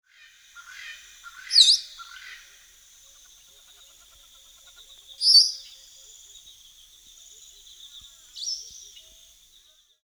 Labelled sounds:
Meyer's Parrot (Poicephalus meyeri)
- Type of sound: flight call
- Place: Kasanka National Park, Zambia
- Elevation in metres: 1200
- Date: 2020-04-03